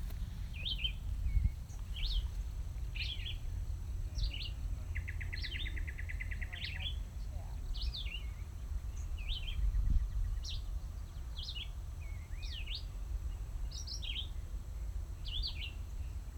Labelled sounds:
Red-eyed Vireo (Vireo olivaceus)
- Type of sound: song